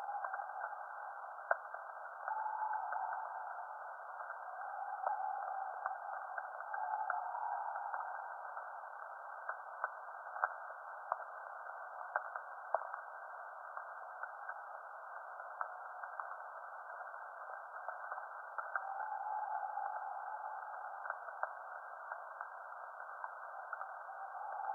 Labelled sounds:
Tawny Owl (Strix aluco)
- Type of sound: song